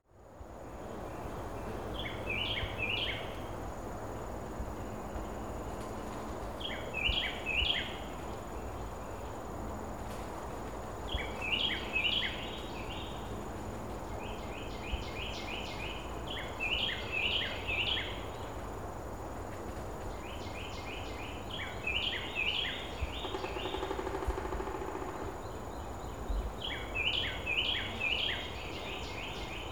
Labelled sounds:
Carolina Wren (Thryothorus ludovicianus)
- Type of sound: song
- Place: Fakahatchee Strand Preserve SP, Collier County, Florida, United States
- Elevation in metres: 1
- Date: 2016-04-26 18:42
- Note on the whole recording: Singing from brush in wet hammock area. Near the end of the recording you can heard a White Ibis taking off and flying through the hammock